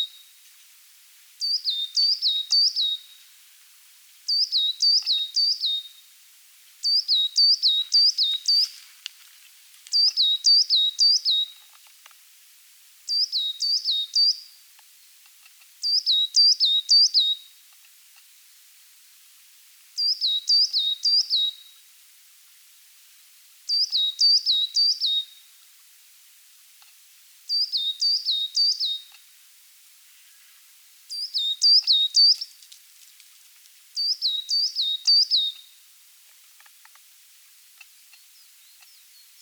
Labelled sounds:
Coal Tit (Periparus ater)
- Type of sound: song